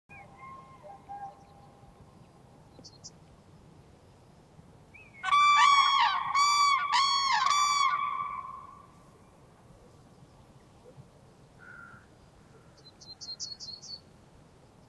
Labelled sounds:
Common Crane (Grus grus)
- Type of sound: call
- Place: Dahme-Spreewald (near Heidesee), Brandenburg, Germany
- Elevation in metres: 40
- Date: 2018-02-11 08:15